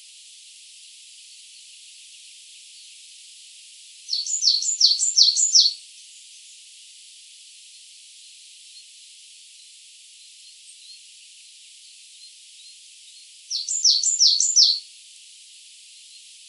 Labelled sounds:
Coal Tit (Periparus ater)
- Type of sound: song